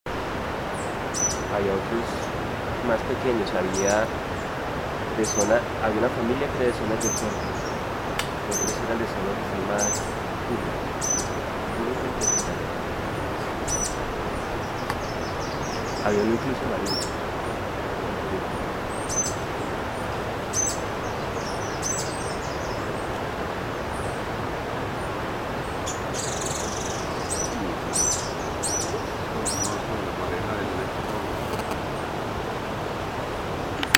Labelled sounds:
Rufous-breasted Flycatcher (Leptopogon rufipectus)
- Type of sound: song
- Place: Tibacuy, Cuchilla del Quinini, Cundinamarca, Colombia
- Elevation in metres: 1500
- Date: 2011-08-15 08:00